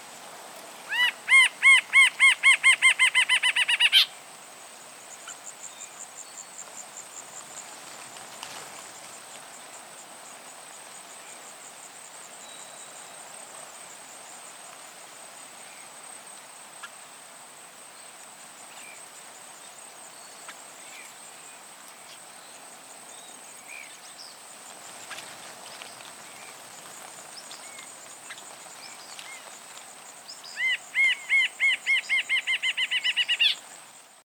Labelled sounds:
Rufous-winged Antshrike (Thamnophilus torquatus)
- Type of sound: song